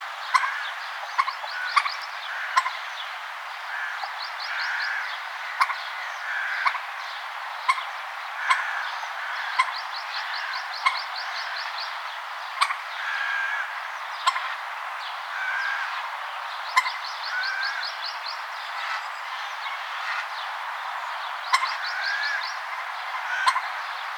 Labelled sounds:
Common Moorhen (Gallinula chloropus)
- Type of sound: call
- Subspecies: chloropus
- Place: Çamyuva, Kemer, Antalya Province, Turkey
- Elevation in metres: 10
- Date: 2014-06-14 05:38
- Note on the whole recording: contact call of an adult leading two pulli